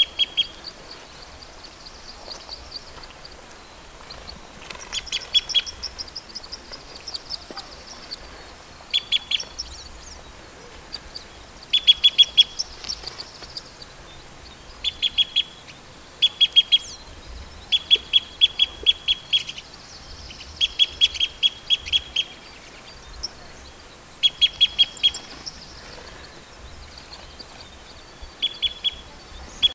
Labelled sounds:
Red Crossbill (Loxia curvirostra)
- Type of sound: call